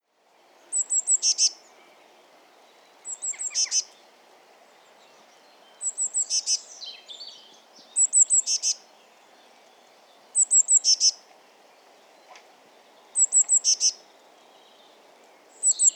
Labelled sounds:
Eurasian Blue Tit (Cyanistes caeruleus)
- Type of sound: call
- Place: Cordes-sur-Ciel, Tarn, Occitanie, France
- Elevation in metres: 220
- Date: 2020-03-22 12:50